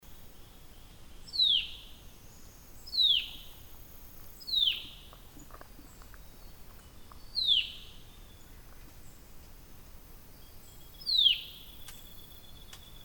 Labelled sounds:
Buff-breasted Babbler (Pellorneum tickelli)
- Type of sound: song
- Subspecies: tickelli
- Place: Bukit Fraser, border of Pahang and Selangor, Malaysia
- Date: 2010-06-10 8:05
- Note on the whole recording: Old Road km 1-2. Pair in roadside vegetation